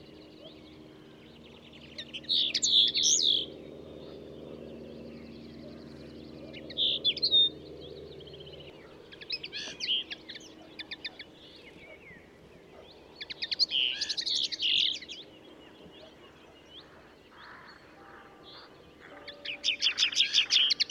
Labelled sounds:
Common Linnet (Linaria cannabina)
- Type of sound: song